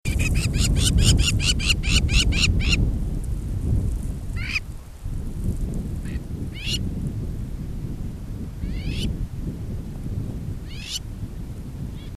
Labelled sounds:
Crowned Lapwing (Vanellus coronatus)
- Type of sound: alarm call
- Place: Lazy J Ranch, Lusaka, Zambia
- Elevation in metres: 1311
- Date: 2011-07-20